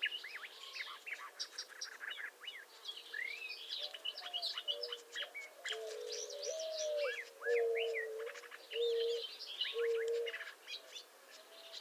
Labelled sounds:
Curve-billed Thrasher (Toxostoma curvirostre)